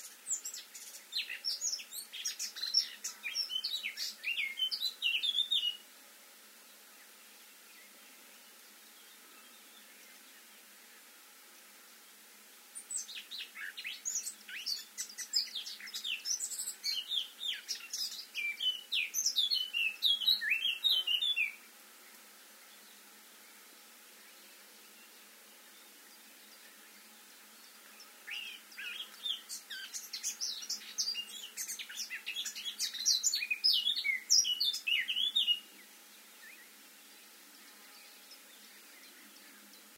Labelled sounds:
Eurasian Blackcap (Sylvia atricapilla)
- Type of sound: song